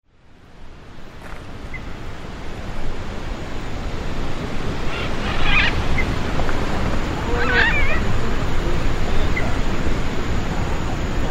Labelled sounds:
Small-billed Tinamou (Crypturellus parvirostris)
- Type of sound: song
- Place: Parque Nacional Chapada dos Guimarães, Mato Grosso state, Brazil
- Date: 2011-06-08 11:00
- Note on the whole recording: waterfall noise